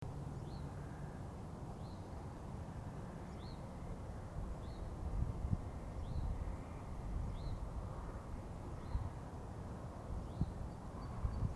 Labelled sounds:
Hutton's Vireo (Vireo huttoni)
- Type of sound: call
- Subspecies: oberholseri
- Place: Tijuana River Valley Regional Park, San Diego County, California, United States
- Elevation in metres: 10
- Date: 2015-02-07 15:30
- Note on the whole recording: Riparian habitat in arid region near the coast